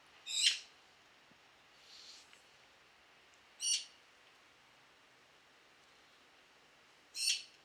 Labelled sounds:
Eurasian Magpie (Pica pica)
- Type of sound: call
- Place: Arrondissement de Montpellier (near Sète), Hérault, Occitanie, France
- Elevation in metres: 50
- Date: 2023-04-21 08:00